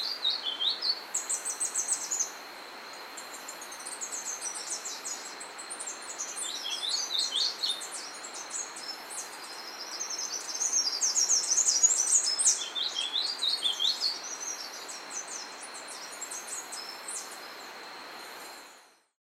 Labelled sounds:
Three-striped Warbler (Basileuterus tristriatus)
- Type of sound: song